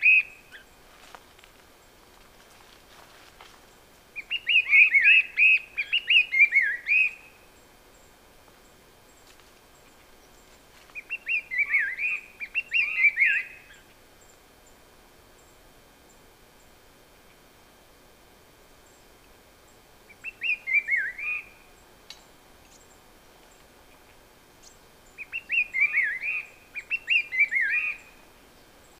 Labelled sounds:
Brown-capped Laughingthrush (Trochalopteron austeni)
- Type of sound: song